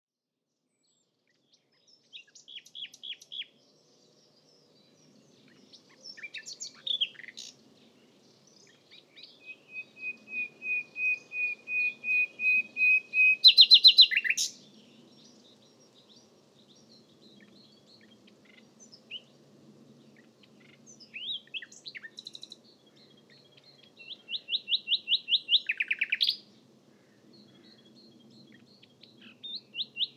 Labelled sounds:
Common Nightingale (Luscinia megarhynchos)
- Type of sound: song
- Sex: male
- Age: adult
- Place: Daviaud, les Grenouillères, France
- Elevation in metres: 0
- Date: 2023-04-24 09:19